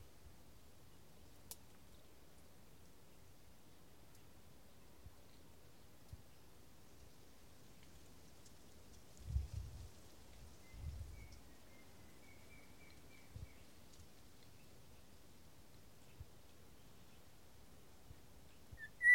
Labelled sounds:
White-browed Antpitta (Hylopezus ochroleucus)
- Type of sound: song